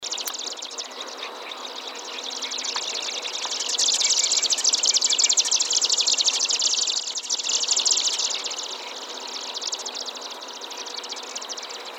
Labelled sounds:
Marsh Grassbird (Helopsaltes pryeri)
- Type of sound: song
- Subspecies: sinensis
- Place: Dongtan Nature Reserve, Chongming Island, Jiangsu Province, China
- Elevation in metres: 0
- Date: 2014-05-16 06:23